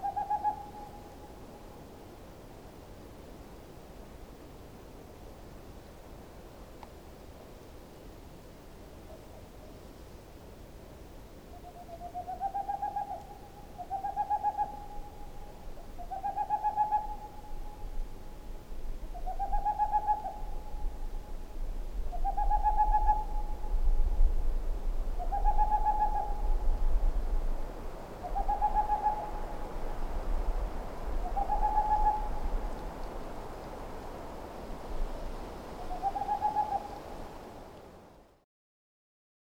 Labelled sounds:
Boreal Owl (Aegolius funereus)
- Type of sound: song